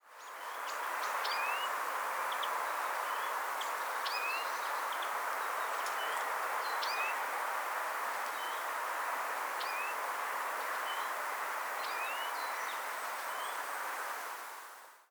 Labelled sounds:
Great Tit (Parus major)
- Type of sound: call, imitation, mimicry/imitation
- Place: Ardetzenberg, Feldkirch, Vorarlberg, Austria
- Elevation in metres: 550
- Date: 2022-01-22 14:30